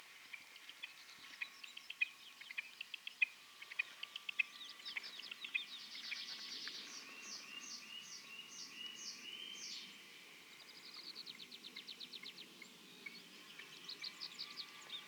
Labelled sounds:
Rock Partridge (Alectoris graeca)
- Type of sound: subsong
- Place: Arrondissement de Thonon-les-Bains (near Vacheresse), Haute-Savoie, Auvergne-Rhône-Alpes, France
- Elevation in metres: 1700
- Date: 2022-06-06 07:00